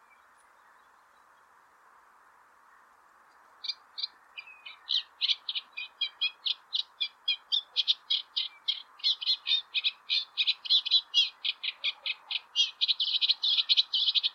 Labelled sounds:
Eurasian Reed Warbler (Acrocephalus scirpaceus)